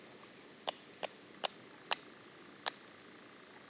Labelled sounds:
European Nightjar (Caprimulgus europaeus)
- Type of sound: Wings, call
- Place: Arrondissement de Rouen (near Mauny), Seine-Maritime, Normandy, France
- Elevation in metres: 80
- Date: 2022-05-20 02:28